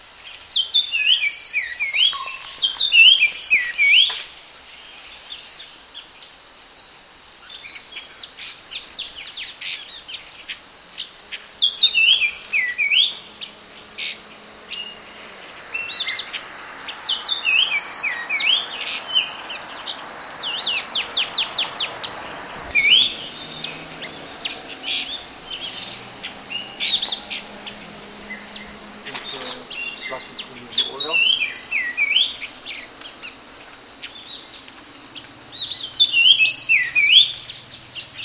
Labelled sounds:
Mountain Fulvetta (Alcippe peracensis)
- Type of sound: call, song
- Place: Fraser's Hill, Pahang, Malaysia
- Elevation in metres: 1200
- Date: 2013-09-12 16:00